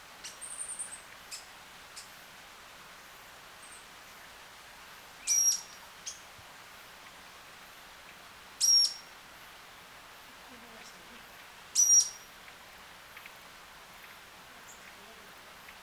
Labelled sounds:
Rufous-breasted Flycatcher (Leptopogon rufipectus)
- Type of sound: song